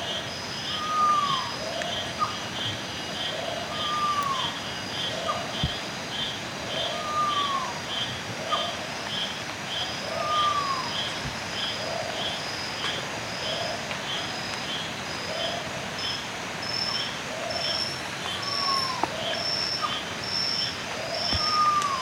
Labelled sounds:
Pavonine Quetzal (Pharomachrus pavoninus)
- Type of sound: song